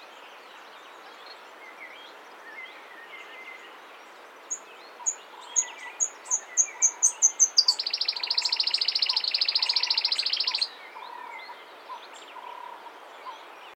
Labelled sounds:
Knysna Warbler (Bradypterus sylvaticus)
- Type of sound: song